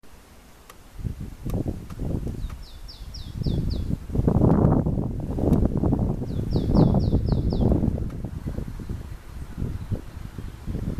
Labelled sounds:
Marsh Tit (Poecile palustris)
- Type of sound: call
- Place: Aiako Harriak (near Irun), Guipúzcoa, País Vasco, Spain
- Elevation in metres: 360
- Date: 2020-01-18 13:20